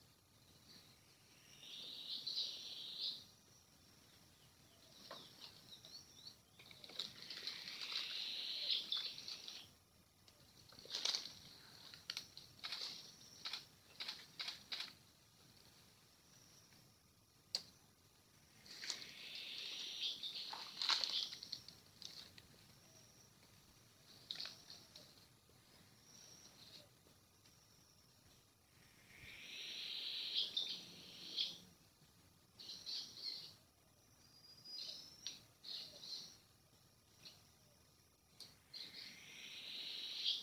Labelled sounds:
Yapacana Antbird (Aprositornis disjuncta)
- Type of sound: song